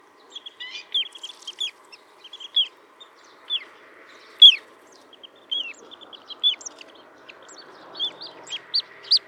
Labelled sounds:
Little Ringed Plover (Charadrius dubius)
- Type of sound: alarm call, call, flight call, various calls
- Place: Saint-Laurent-d'Aigouze, Gard, Occitanie, France
- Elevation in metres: 0
- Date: 2017-07-30 06:30